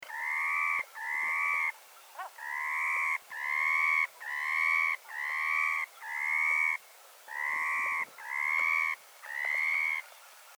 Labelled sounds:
Dunlin (Calidris alpina)
- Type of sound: flight display
- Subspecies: arcticola
- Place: Gaswell Road, Barrow, North Slope Borough, Alaska, United States
- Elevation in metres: 0
- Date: 2015-06-13 00:37